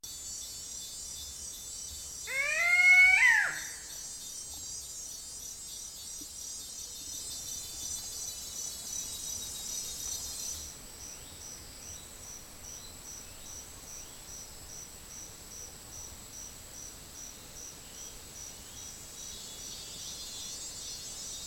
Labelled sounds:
Grey-headed Kite (Leptodon cayanensis)
- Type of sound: song
- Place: PNN Chiribiquete, Solano, Caquetá, Colombia
- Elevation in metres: 350
- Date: 2001-02-01